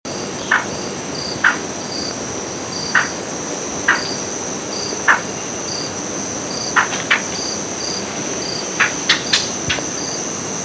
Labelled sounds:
Black-bellied Gnateater (Conopophaga melanogaster)
- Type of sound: call
- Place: Serra dos Carajás, PA, Brazil
- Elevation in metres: 525
- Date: 2008-08-08
- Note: Edge of forest at 'barragem estéril sul'